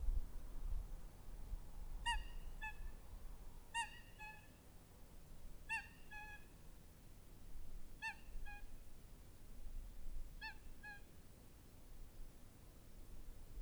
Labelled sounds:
Eurasian Coot (Fulica atra)
- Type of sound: nocturnal flight call
- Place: Great Britain (near Ulverston), Cumbria, England, United Kingdom
- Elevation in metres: 20
- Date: 2020-04-19 01:19
- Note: Gave total of 14 calls